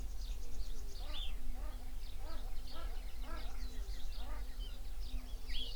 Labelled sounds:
Common Shelduck (Tadorna tadorna)
- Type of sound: flight call
- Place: Kristinelund, Mörbylånga Municipality, Kalmar län, Sweden
- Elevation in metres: 20
- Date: 2022-05-16 05:06
- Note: Not sure of the duck species call, my hunch is Common Shelduck, comments very welcome as always